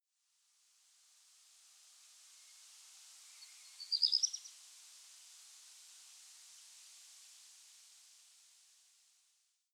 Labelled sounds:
Black Redstart (Phoenicurus ochruros)
- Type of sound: flight call, nocturnal flight call
- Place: Arnhem, Arnhem, Gelderland, Netherlands
- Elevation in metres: 10
- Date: 2019-03-22 03:24